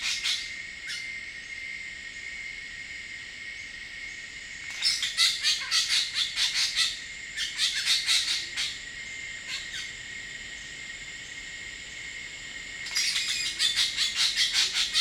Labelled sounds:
Tooth-billed Bowerbird (Scenopoeetes dentirostris)